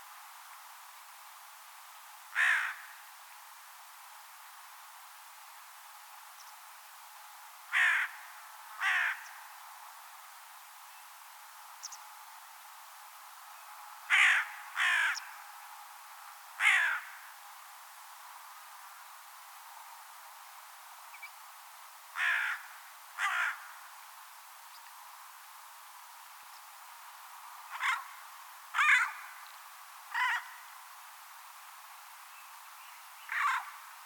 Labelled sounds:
Carrion Crow (Corvus corone)
- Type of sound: call